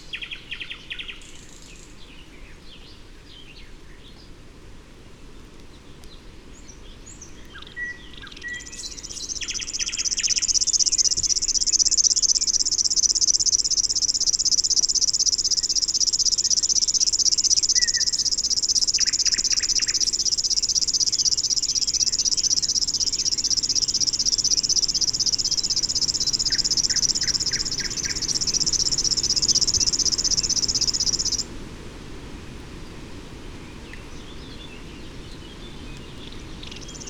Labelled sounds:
River Warbler (Locustella fluviatilis)
- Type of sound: song